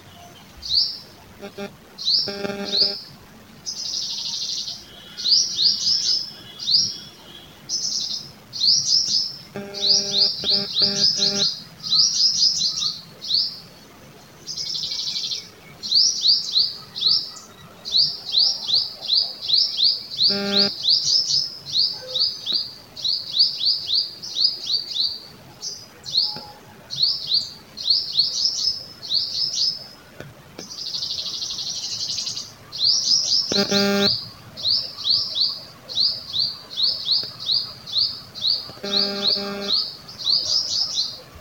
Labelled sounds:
Purple Sunbird (Cinnyris asiaticus)